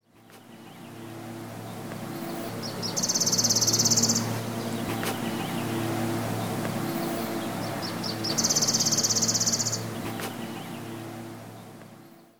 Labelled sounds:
Rufous-capped Warbler (Basileuterus rufifrons)
- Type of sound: song
- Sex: male
- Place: Park Chalk Bluff, Uvalde, Texas, United States
- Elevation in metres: 340
- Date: 2013-05-21 15:00